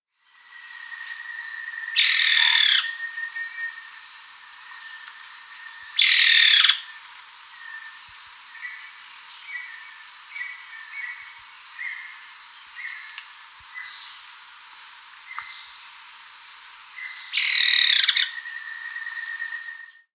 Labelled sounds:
Collared Trogon (Trogon collaris)
- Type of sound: call
- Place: Rio Palenque, Los Ríos, Ecuador
- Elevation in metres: 150
- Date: 1993-12-20
- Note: ID certainty 100%. (Archiv. tape 23 side A track 26 seq. A)